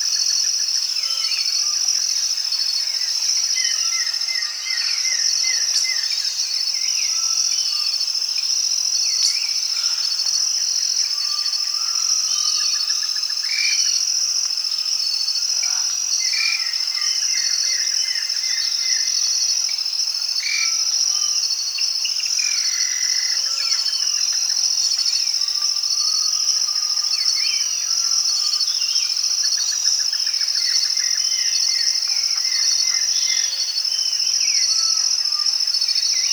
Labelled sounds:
Acre Tody-Tyrant (Hemitriccus cohnhafti)
- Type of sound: song?